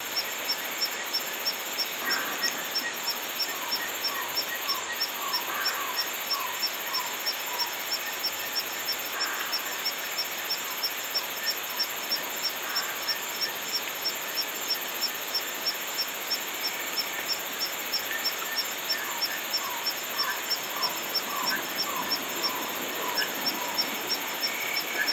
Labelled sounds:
African Barred Owlet (Glaucidium capense)
- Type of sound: duet, song
- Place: Ruaha Hilltop Lodge, Iringa Region, Tanzania
- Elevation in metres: 1000
- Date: 2018-12-31 05:00
- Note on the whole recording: Zoom H6 EM-172 Recorder set out for several hours